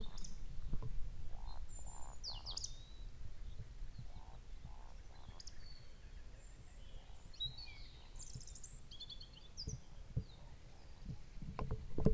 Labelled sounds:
Eurasian Woodcock (Scolopax rusticola)
- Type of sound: song
- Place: Mata do Estado, Portugal
- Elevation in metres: 300
- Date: 2023-04-09 20:41